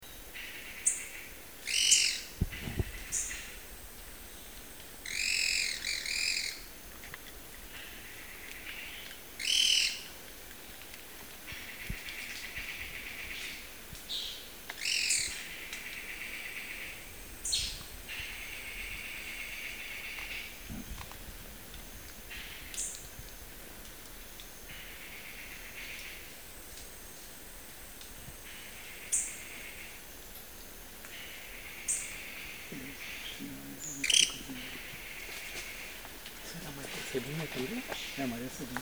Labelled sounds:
Snethlage's Tody-Tyrant (Hemitriccus minor)
- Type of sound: call
- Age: adult
- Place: Caracaraí, Roraima, Brazil
- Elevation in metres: 50
- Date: 2022-01-10 11:39